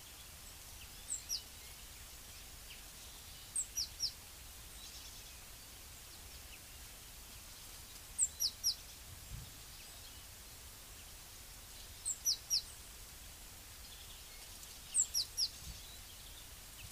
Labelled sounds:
Great Tit (Parus major)
- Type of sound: call